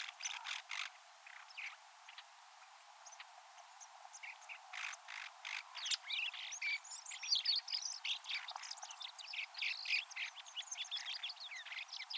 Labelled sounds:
Lark Sparrow (Chondestes grammacus)